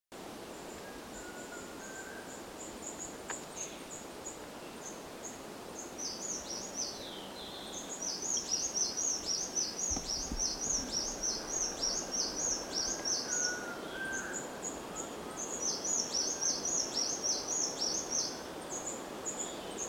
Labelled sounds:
Capped Conebill (Conirostrum albifrons)
- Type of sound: song
- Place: Huila, San Agustín, Reserva Los Yalcones, El Palmar. Interfluvio Quebrada El Palmar - Rio Balseros, Colombia
- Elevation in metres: 2500
- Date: 2005-08-14